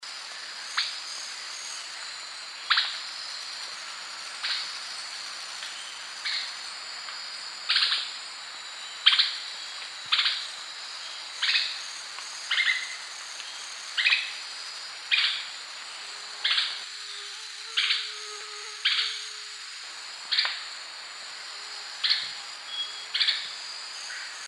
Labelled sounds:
White-chinned Woodcreeper (Dendrocincla merula)
- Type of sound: call
- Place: Rio São Tomé, Parque Nacional do Juruena, Apiacás, Mato Grosso, Brazil
- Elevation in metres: 130
- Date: 2008-03-05 17:55
- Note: DCB 613-19